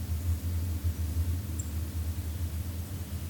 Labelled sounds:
Song Thrush (Turdus philomelos)
- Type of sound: call, flight call, nocturnal flight call
- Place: Great Britain (near Scopwick), Lincolnshire, England, United Kingdom
- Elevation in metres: 20
- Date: 2021-02-03 04:19
- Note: Recorder runs all night in garden in rural Lincolnshire. This was recorded using AudioMoth 1.2.0 and has not been modified